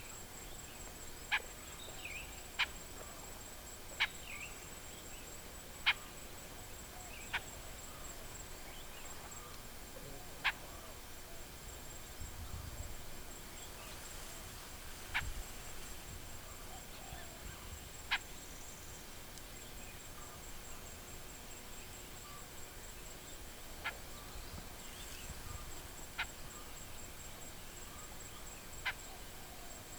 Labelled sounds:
Siberian Rubythroat (Calliope calliope)
- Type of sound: call